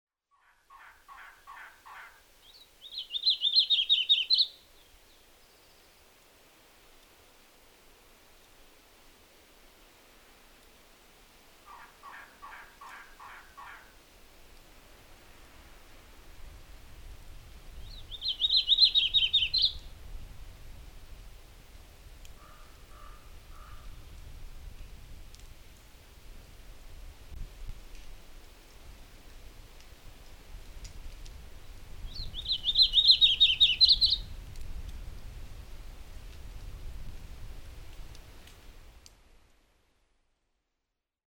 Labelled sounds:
Painted Whitestart (Myioborus pictus)
- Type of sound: song
- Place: Aliso Spring, Pima County, Arizona, United States
- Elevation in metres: 1700
- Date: 2016-06-01 09:52